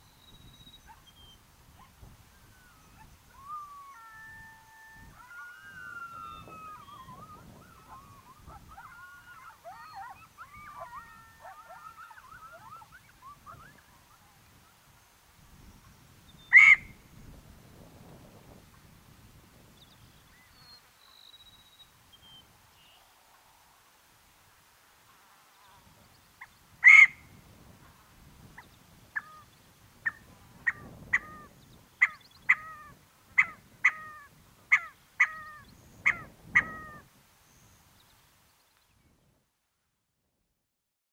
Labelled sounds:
Scaled Quail (Callipepla squamata)